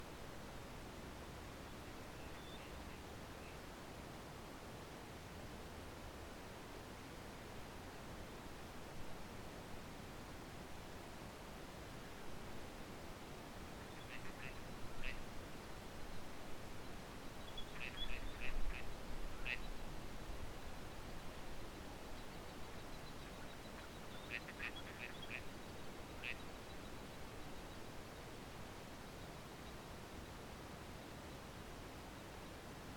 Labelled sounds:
Gadwall (Mareca strepera)
- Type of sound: nocturnal flight call
- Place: Great Britain (near Wallington), Greater London, England, United Kingdom
- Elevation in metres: 80
- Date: 2020-05-01 00:44
- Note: Unmodified. Recorded at night using Tascam DR-05x recorder and a Depusheng Shotgun Microphone from my suburban, South London garden